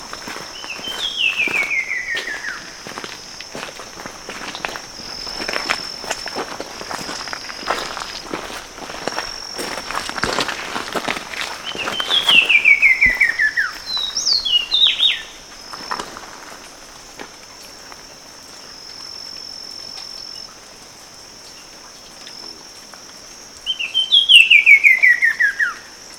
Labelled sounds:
Sumichrast's Wren (Hylorchilus sumichrasti)
- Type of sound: song
- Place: Santa María Jacatepec, Oaxaca, Mexico
- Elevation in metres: 100
- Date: 2019-01-14 13:34
- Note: Recorded at a range of about 8 meters in a limestone outcropping shortly after it stopped raining. Human footsteps are also audible. Equipment: Sony PCM-M10 recorder and a Sennheiser ME67 microphone. Edits: trimmed